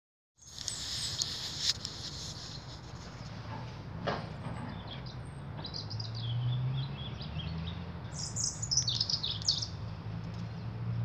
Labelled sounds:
European Robin (Erithacus rubecula)
- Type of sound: duet, song
- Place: Alavi Public Park (near Qom), Qom Province, Iran
- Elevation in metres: 1000
- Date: 2020-11-26 08:30